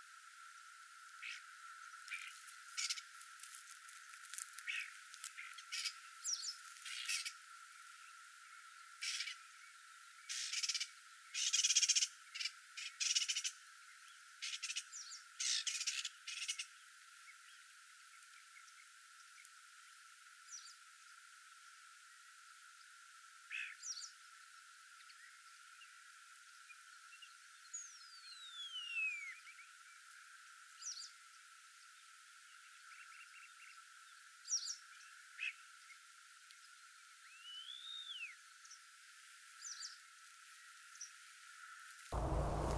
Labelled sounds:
Common Starling (Sturnus vulgaris)